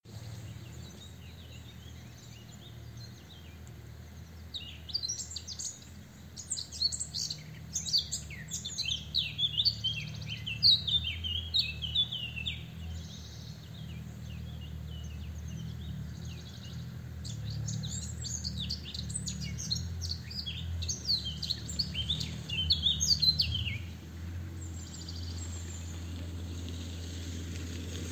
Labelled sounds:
Garden Warbler (Sylvia borin)
- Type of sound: song
- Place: Cuenca Alta del Manzanares (near Soto del Real), Madrid, Comunidad de Madrid, Spain
- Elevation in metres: 1000
- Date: 2020-05-13 9:24